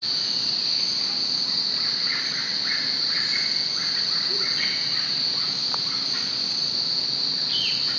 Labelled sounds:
White-fronted Nunbird (Monasa morphoeus)
- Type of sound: call
- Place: Provincia de Napo, Ecuador
- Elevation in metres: 440
- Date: 2018-12-02 07:15
- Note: Maybe some kind of nunbird?